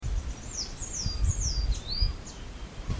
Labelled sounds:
Sayaca Tanager (Thraupis sayaca)
- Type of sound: song
- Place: Banhado do Maçarico, Rio Grande, Rio Grande do Sul, Brazil
- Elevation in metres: 11
- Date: 2011-10-23 15:00
- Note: After playback; in tiny forest patch in dune next to wetland